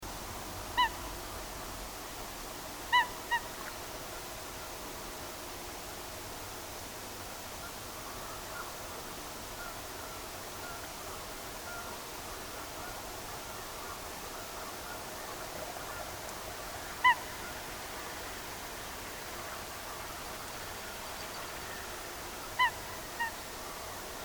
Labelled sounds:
Eurasian Coot (Fulica atra)
- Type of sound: flight call
- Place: Kallerö, Östhammar, Uppland, Sweden
- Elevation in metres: 10
- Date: 2015-04-10 02:00
- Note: Single bird migrating at night